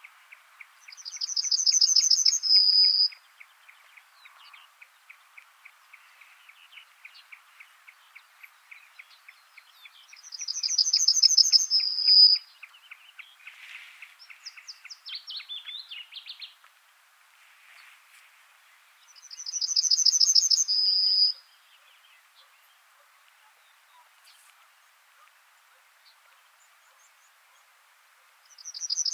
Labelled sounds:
Yellowhammer (Emberiza citrinella)
- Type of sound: song